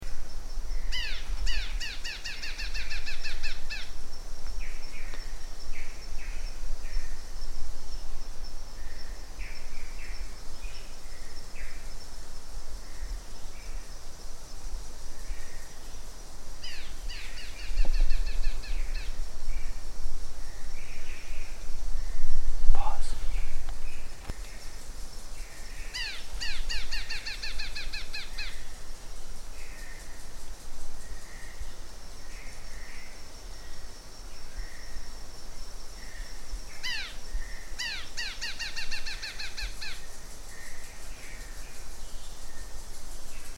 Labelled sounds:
Grey-hooded Flycatcher (Mionectes rufiventris)
- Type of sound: song
- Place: Green Trail, Reserva Ecológica de Guapiaçu, RJ, Brazil
- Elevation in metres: 170
- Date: 2014-09-23 09:15
- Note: Bird singing 15-20m up a hill from the main Green trail